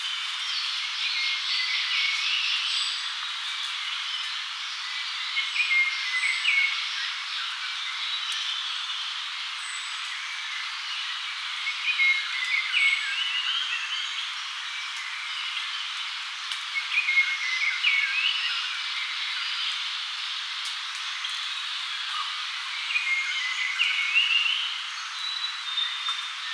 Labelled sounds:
Dapple-throat (Arcanator orostruthus)
- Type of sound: song
- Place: Vikongwa camp and general area, Ndundulu, Udzungwa Mts, Tanzania
- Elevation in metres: 1375
- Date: 2018-11-01 05:57
- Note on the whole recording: Volume increase and high pass filter applied using Audacity. At least two birds present